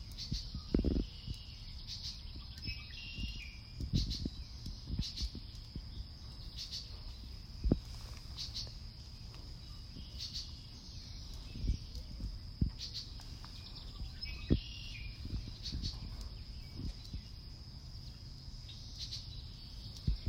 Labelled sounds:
Red-winged Blackbird (Agelaius phoeniceus)
- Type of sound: song